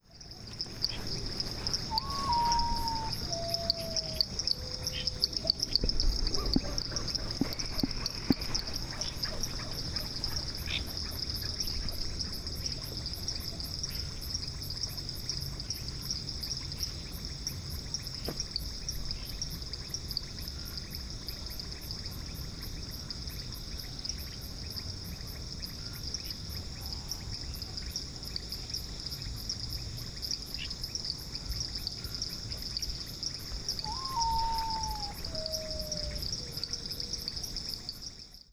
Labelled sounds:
Common Potoo (Nyctibius griseus)
- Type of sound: song
- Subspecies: griseus
- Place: Zanderij, Zuid, Para, Suriname
- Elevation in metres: 20
- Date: 2023-02-16 22:00